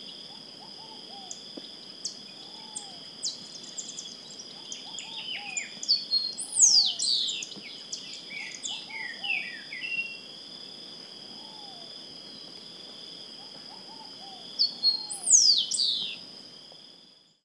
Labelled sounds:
Rufous-collared Sparrow (Zonotrichia capensis)
- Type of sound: song